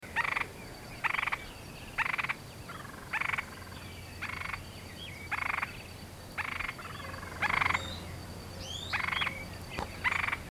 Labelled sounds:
Red-shouldered Spinetail (Synallaxis hellmayri)
- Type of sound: call
- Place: Jati, State of Ceará, Brazil
- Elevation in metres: 360
- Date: 2007-01-26 15:00
- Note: reponse to playback